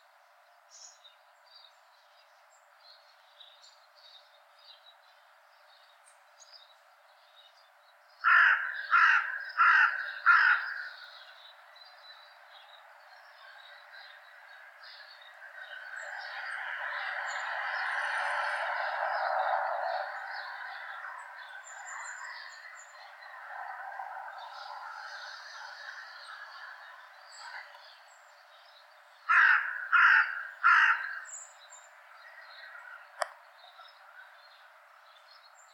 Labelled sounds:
Carrion Crow (Corvus corone)
- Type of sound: call